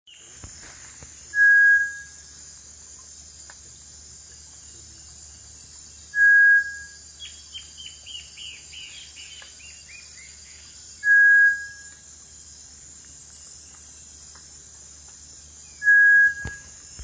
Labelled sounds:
Cinereous Tinamou (Crypturellus cinereus)
- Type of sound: song
- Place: Tefé, Amazonas, Brazil
- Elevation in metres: 70
- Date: 2017-05-13 07:00
- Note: Terra firme forest fragment in the 12 km of Estrada da Emade, Tefé. This area contains good forests patch, few clean igarapés and some agricultural small manioc places